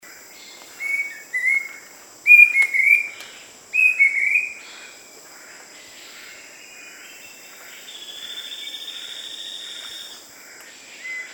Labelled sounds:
Rusty-breasted Cuckoo (Cacomantis sepulcralis)
- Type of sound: song
- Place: Poring Hot Springs, Sabah, Borneo, Malaysia
- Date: 2008-07-11